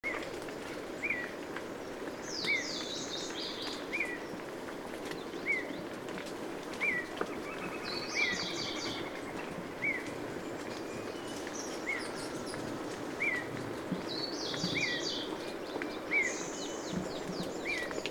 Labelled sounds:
Smoky Bush Tyrant (Myiotheretes fumigatus)
- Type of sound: dawn song
- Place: Bosque Paja Blanca, Chotas, Cajamarca, Peru
- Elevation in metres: 3000
- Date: 2008-08-07 6:38
- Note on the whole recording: assuming the call at 0:26 (and similar ones e.g. 1:33.6, 2:06) are Streaked Tuftedcheeck